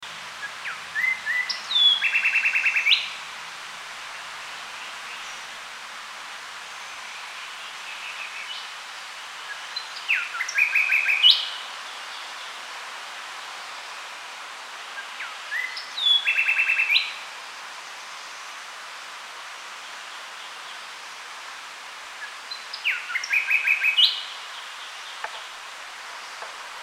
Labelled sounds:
Sinaloa Wren (Thryophilus sinaloa)
- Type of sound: song
- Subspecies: sinaloa
- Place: Barranca El Choncho, Jalisco, Mexico
- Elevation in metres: 340
- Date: 2015-04-03 10:30